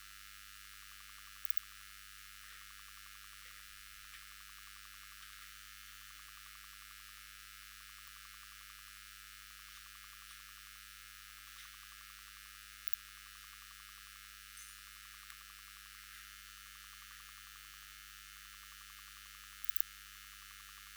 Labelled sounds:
Dodecanese Bright Bush-cricket (Poecilimon deplanatus)